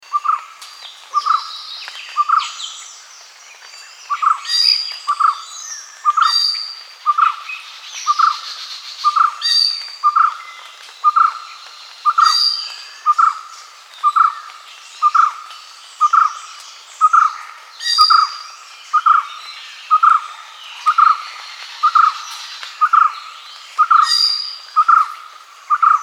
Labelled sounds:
White-cheeked Barbet (Psilopogon viridis)
- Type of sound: song
- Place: Thattekad Bird Sanctuary--Urulanthanni, Idukki County, Kerala, India
- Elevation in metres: 60
- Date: 2016-01-31 19:11